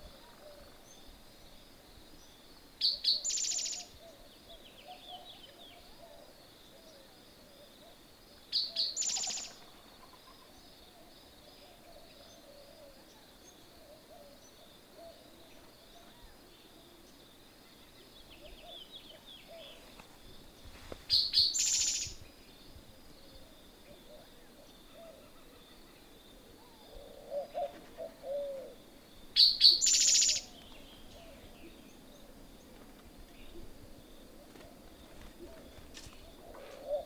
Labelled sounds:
Spotted Towhee (Pipilo maculatus)
- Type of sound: song